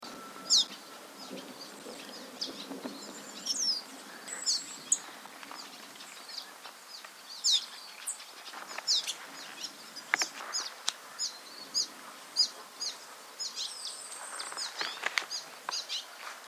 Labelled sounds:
Yellow-bellied Siskin (Spinus xanthogastrus)
- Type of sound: call
- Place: Boquete, Chiriqui, Panama
- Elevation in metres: 1600
- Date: 2012-08-11 11:00